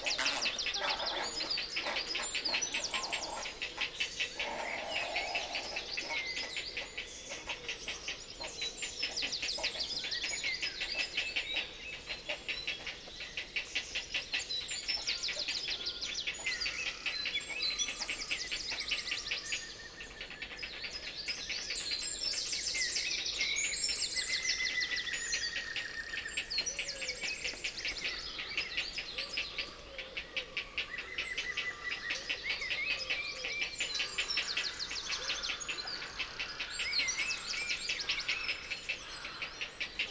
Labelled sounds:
Grey Heron (Ardea cinerea)